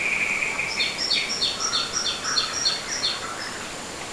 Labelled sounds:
Collared Sunbird (Hedydipna collaris)
- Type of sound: song
- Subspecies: elachior
- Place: Unguja Ukuu (western part of Jozani NP_rarely visited_includes birds from just outside the forest), Tanzania
- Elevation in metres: 35
- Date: 2021-01-23 07:18